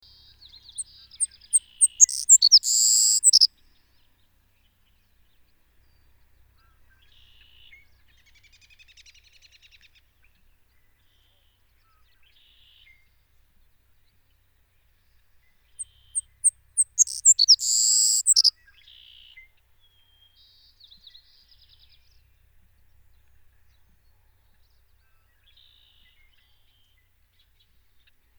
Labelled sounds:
Savannah Sparrow (Passerculus sandwichensis)
- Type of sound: song
- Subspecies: brooksi
- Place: Cattle Point, San Juan Island, San Juan Co., Washington, United States
- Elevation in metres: 10
- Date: 2011-04-22 13:45
- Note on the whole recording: natural vocalization; from a bird singing from top of a small planted conifer